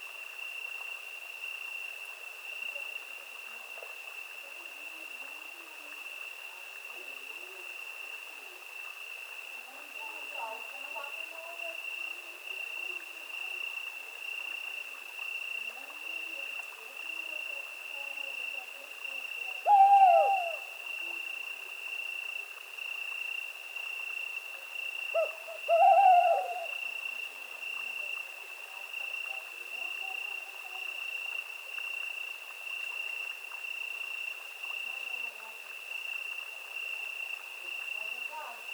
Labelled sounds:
Tawny Owl (Strix aluco)
- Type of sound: call